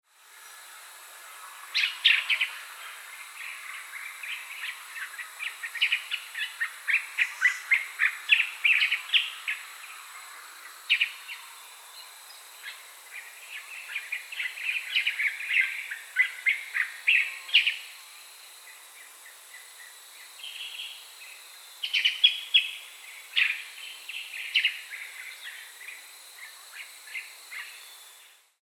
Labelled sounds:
Yellow-whiskered Greenbul (Eurillas latirostris)
- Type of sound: call, song
- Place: Ruhija, Bwindi Impenetrable Forest, Kisoro, Western Region, Uganda
- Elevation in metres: 2400
- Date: 2015-02-26 08:16